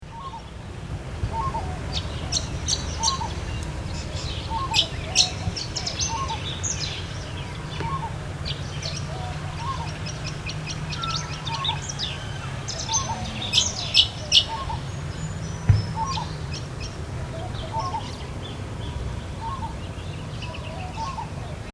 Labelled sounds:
Peaceful Dove (Geopelia placida)
- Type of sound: call
- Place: East Point, City of Darwin, Northern Territory, Australia
- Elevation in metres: 20
- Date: 2023-08-18 08:53
- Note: In the monsoon forest; honeyeaters in the background